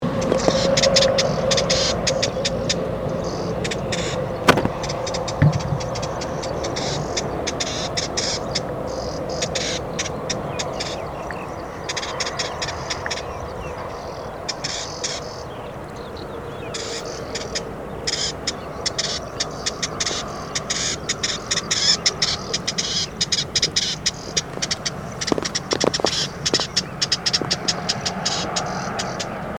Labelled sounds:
Menetries's Warbler (Curruca mystacea)
- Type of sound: call
- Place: Al Batinah North Governorate, Oman
- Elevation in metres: 10
- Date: 2018-11-10 08:00